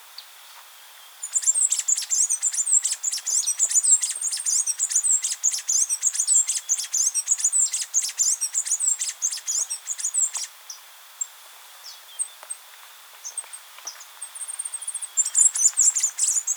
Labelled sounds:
Blue-capped Tanager (Sporathraupis cyanocephala)
- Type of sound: song
- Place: Montezuma Peak Road, Pueblo Rico, Risaralda, W Andes - Tatama National Park, Colombia
- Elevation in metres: 1600
- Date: 2020-01-29 06:45